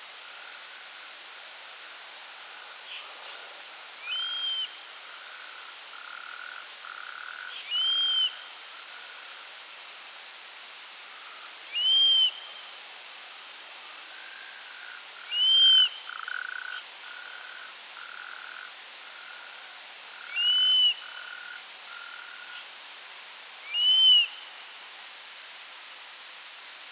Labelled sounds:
Eurasian Stone-curlew (Burhinus oedicnemus)